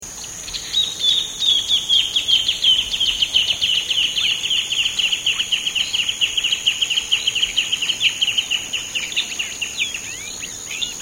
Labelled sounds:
Greater Thornbird (Phacellodomus ruber)
- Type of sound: song
- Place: Near Trinidad, along the road to Santa Cruz, Beni, Bolivia
- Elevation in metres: 125
- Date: 1997-02-18 17:00